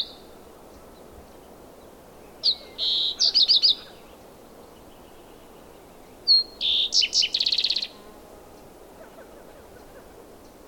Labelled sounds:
Green-tailed Towhee (Pipilo chlorurus)
- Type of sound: song